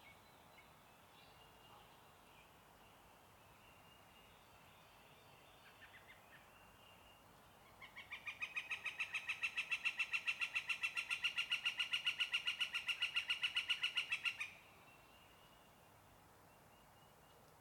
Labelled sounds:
Northern Flicker (Colaptes auratus)
- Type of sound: call